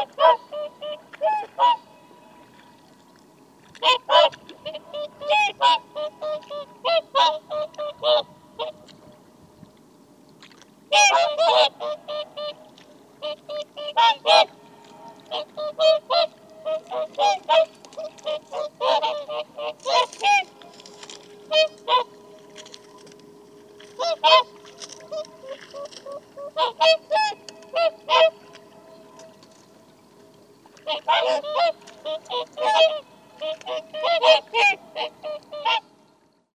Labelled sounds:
Whooper Swan (Cygnus cygnus)
- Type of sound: alarm call